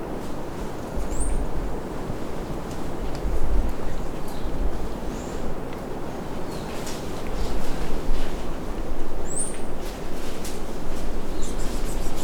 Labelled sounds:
Black-chested Fruiteater (Pipreola lubomirskii)
- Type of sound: call